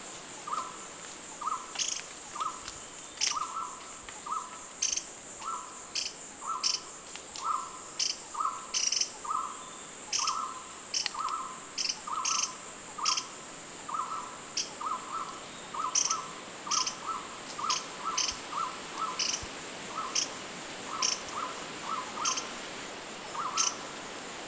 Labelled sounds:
Slaty-bellied Tesia (Tesia olivea)
- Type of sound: call
- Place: Doi Inthanon National Park, KM 37.5, Thailand
- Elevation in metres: 1700
- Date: 2014-03-04 10:30
- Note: Two birds on forest floor and in low branches along bank above forest trail, opposite the 1665m (37,5km) marker